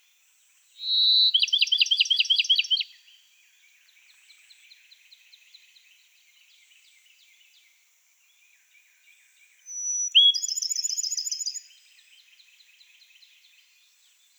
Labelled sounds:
Bachman's Sparrow (Peucaea aestivalis)
- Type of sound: song